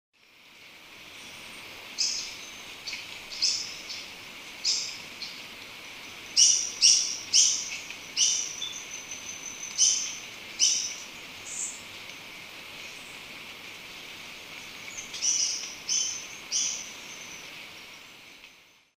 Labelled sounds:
Uniform Treehunter (Thripadectes ignobilis)
- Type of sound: agitated call
- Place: Esmeraldas: El Cristal Alto, Río Pachamama valley, Ecuador
- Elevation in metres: 1250